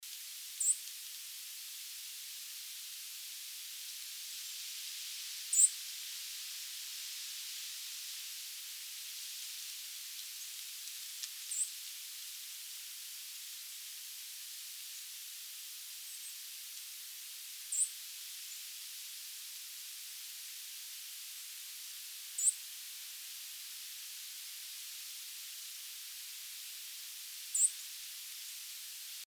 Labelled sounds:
Red Fox Sparrow (Passerella iliaca)
- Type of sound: flight call
- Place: Elsen's Hill, DuPage County, Illinois, United States
- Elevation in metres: 240
- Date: 2016-10-20 08:48